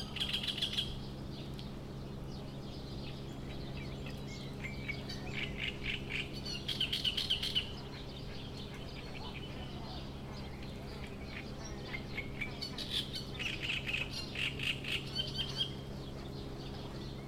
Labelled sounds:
Great Reed Warbler (Acrocephalus arundinaceus)
- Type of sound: song